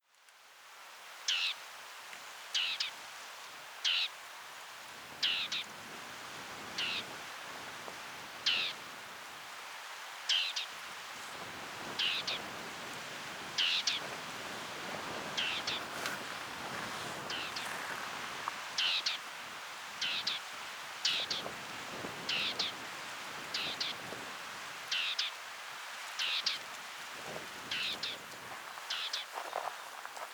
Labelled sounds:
Dartford Warbler (Curruca undata)
- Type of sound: alarm call
- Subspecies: toni
- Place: Ain Soltane, Ghardimaou, Gouvernorat de Jendouba, Tunisia
- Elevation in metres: 1100
- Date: 2015-05-15 11:00